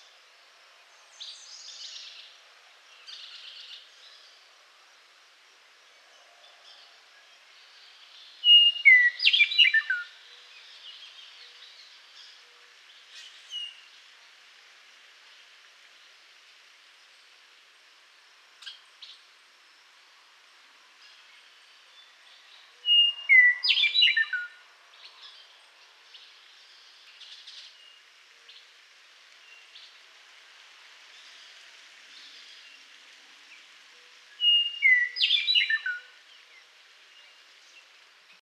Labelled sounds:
Western Meadowlark (Sturnella neglecta)
- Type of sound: song